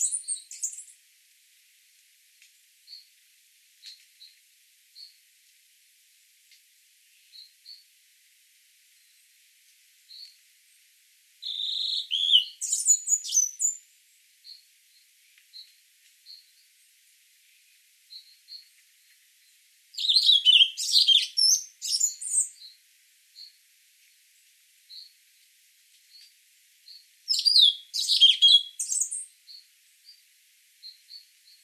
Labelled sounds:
Andean Slaty Thrush (Turdus nigriceps)
- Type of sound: song